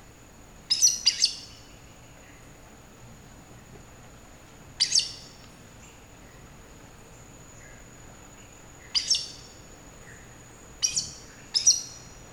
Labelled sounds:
Pale-mandibled Aracari (Pteroglossus erythropygius)
- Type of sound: call